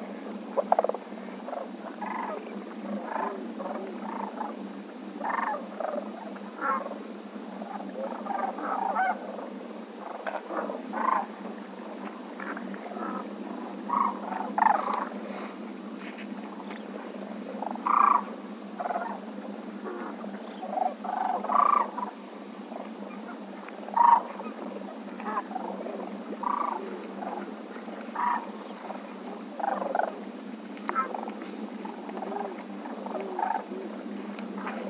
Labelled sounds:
Sandhill Crane (Antigone canadensis)
- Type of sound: call